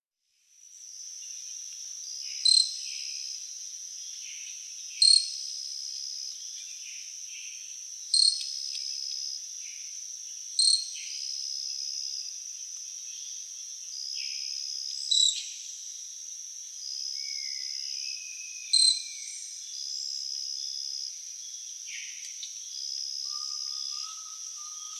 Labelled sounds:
Short-tailed Pygmy Tyrant (Myiornis ecaudatus)
- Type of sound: song
- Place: Pantiacolla Lodge, Madre de Dios, Peru
- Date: 2009-07-27 08:30
- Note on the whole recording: ID certainty 100%. (Archiv. tape 545 side A track 47 seq. A)